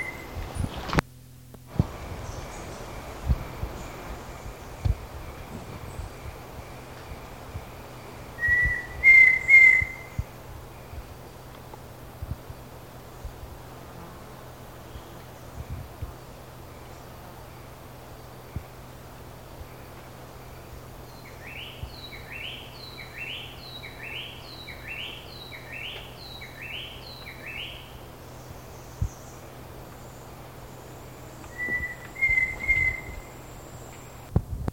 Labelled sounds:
White-bellied Antpitta (Grallaria hypoleuca)
- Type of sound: song